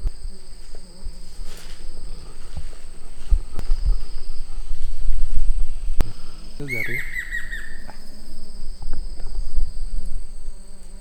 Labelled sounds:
Amazonian Barred Woodcreeper (Dendrocolaptes certhia)